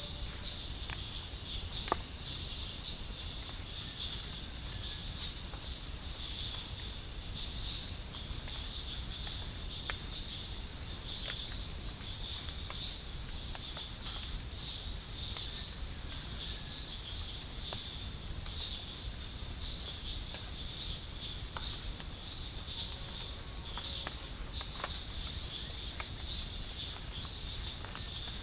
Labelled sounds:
Bluish Flowerpiercer (Diglossa caerulescens)